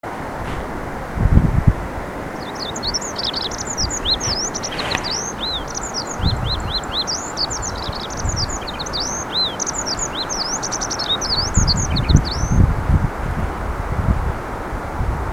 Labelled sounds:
Olive-backed Pipit (Anthus hodgsoni)
- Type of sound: song
- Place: Momskiy Natsional'nyy Ulus, Sakha Republic, Russian Federation
- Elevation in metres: 480
- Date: 2021-06-22 10:00